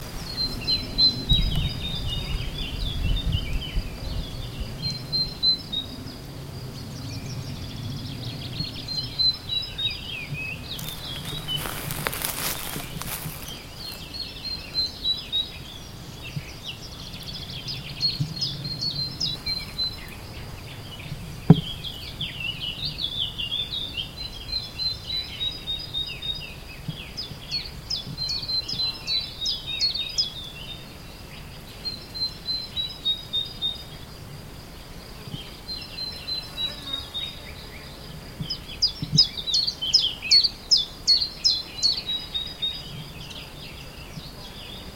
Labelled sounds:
Great Tit (Parus major)
- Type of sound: call
- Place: Lingé, Indre, Centre-Val de Loire, France
- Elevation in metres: 100
- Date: 2019-05-06 12:00
- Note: Habitat : at the edge of a village, in an area with ponds and pastures. From 5 to 8 notes, on a descending scale. Better heard at the end of the recording. Might it be a Parus Major?